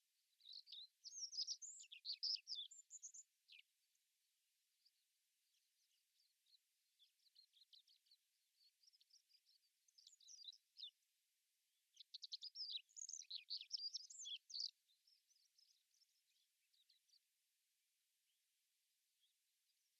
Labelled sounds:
Little Bunting (Emberiza pusilla)
- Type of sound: song